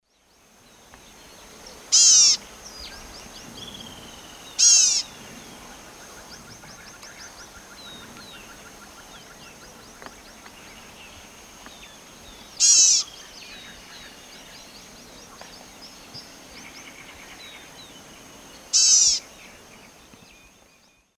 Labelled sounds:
White-browed Gnatcatcher (Polioptila bilineata)
- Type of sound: call
- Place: Loja: Lalamor, Ecuador
- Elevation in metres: 150